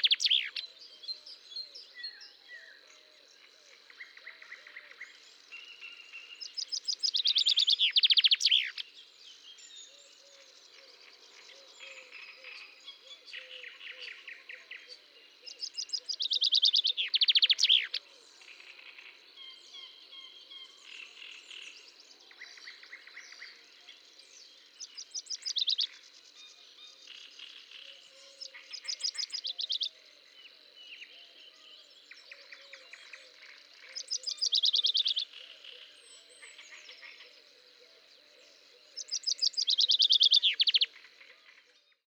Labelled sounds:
Common Chaffinch (Fringilla coelebs)